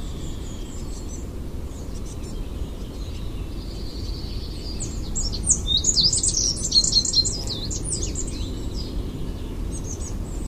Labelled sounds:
Rock Bunting (Emberiza cia)
- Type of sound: song